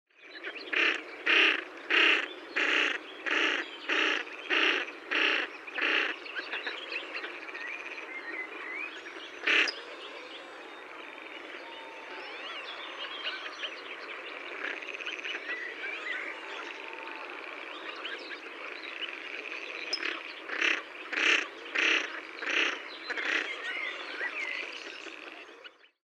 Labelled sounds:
Common Pochard (Aythya ferina)
- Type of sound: call
- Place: Villars-les-Dombes, Ain, Rhône-Alpes, France
- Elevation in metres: 280
- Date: 2011-05-21